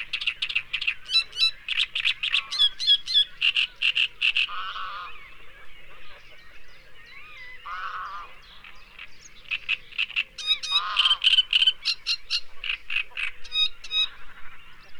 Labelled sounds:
Great Reed Warbler (Acrocephalus arundinaceus)
- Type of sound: song